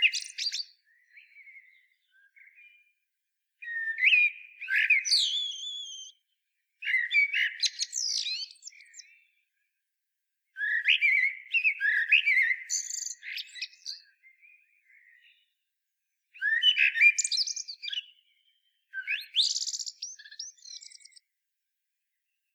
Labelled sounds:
Common Blackbird (Turdus merula)
- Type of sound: song